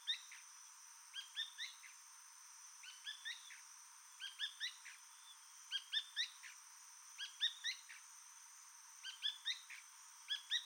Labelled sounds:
Rufous-breasted Spinetail (Synallaxis erythrothorax)
- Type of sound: song